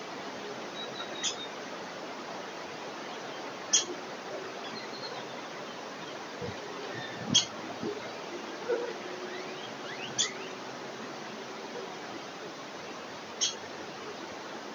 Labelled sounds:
Ladder-backed Woodpecker (Dryobates scalaris)
- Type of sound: call
- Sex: male
- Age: adult
- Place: Frontera Audubon Society (near Weslaco), Hidalgo County, Texas, United States
- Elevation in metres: 30
- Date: 2024-03-30 14:00